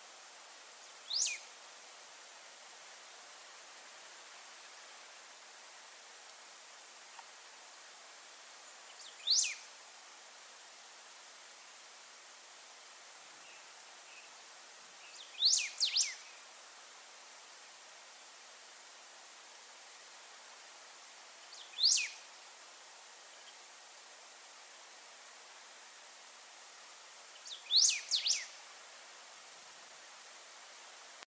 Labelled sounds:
Golden-billed Saltator (Saltator aurantiirostris)
- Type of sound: song